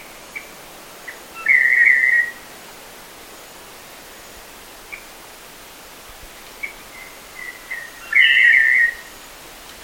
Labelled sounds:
Philippine Bulbul (Hypsipetes philippinus)
- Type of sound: song
- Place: Subic Bay, Bataan, Central Luzon, Philippines
- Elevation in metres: 160
- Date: 2016-02-20 10:00